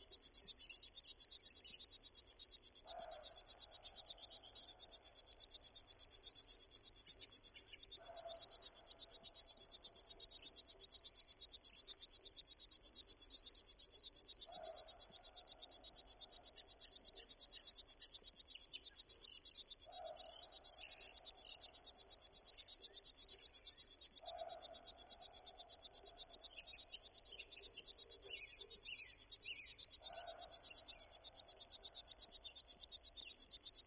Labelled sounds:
River Warbler (Locustella fluviatilis)
- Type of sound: song